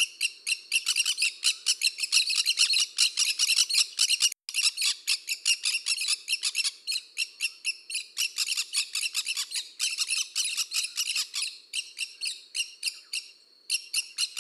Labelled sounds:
Green-cheeked Parakeet (Pyrrhura molinae)